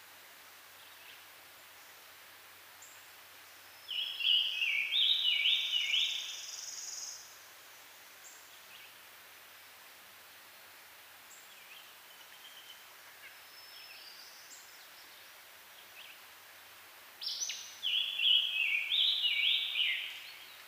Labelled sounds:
Scarlet Tanager (Piranga olivacea)